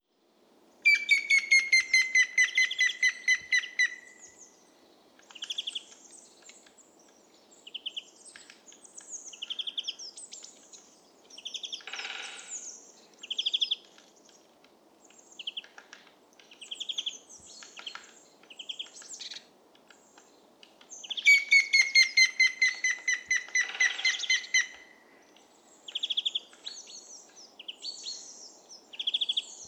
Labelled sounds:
Grey-headed Woodpecker (Picus canus)
- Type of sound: song
- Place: Baggböle, Umeå, Västerbottens län, Sweden
- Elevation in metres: 10
- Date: 2021-03-19 07:30
- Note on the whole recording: Unaltered file